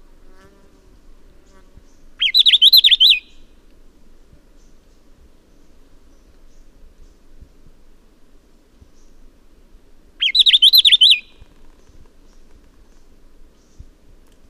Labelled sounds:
Chin Hills Wren-Babbler (Spelaeornis oatesi)
- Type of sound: song